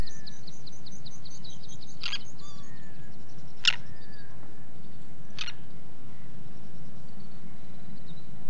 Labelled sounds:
Roseate Tern (Sterna dougallii)
- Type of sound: flight call
- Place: Tacumshane, Wexford, County Wexford, Ireland
- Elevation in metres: 0
- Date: 2022-06-20 07:30